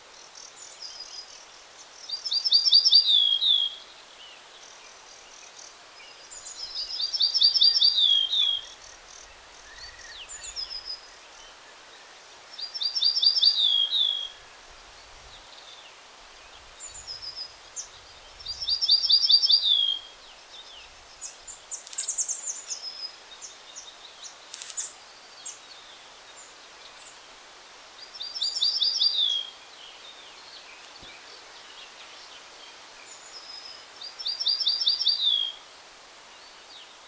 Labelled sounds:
Ortolan Bunting (Emberiza hortulana)
- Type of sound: song
- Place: Fjärdsätter, Delsbo, Hälsingland, Sweden
- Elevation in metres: 50
- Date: 2019-05-31 06:43
- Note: Bird was singing from a couple of trees in a grove of birches, close to a small lake and otherwise sorrounded by farmlands